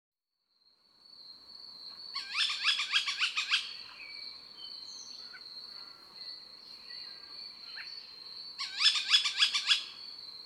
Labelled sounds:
Levant Sparrowhawk (Accipiter brevipes)
- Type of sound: song
- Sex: male
- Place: Popina, Sitovo, Silistra, Bulgaria
- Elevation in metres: 20
- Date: 2000-05-16 07:00